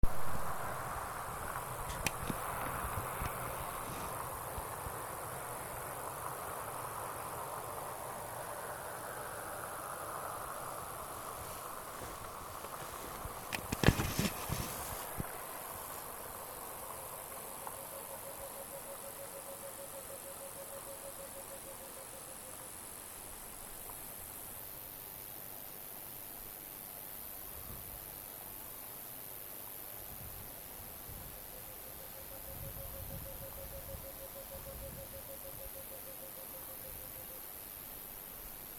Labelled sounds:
Cinnamon Screech Owl (Megascops petersoni)
- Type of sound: song
- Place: Near Huambi, Cordillera de Kutuku, Ecuador
- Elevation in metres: 1234
- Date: 2010-12-27 19:45